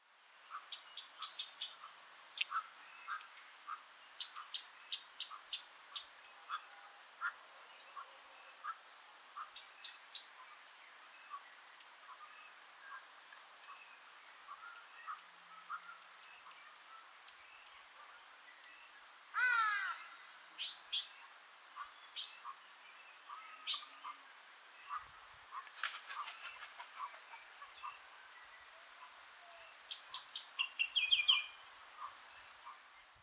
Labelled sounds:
African Yellow Warbler (Iduna natalensis)
- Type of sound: call, song
- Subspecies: massaica
- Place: Maruri, Nairobi, Kenya
- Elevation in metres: 1600
- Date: 2015-12-07 08:00